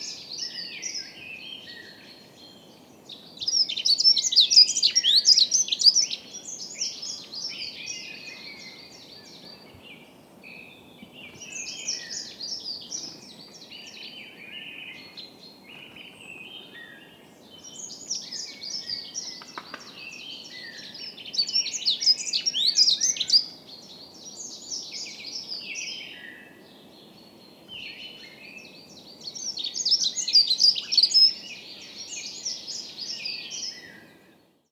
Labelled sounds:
Dunnock (Prunella modularis)
- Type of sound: song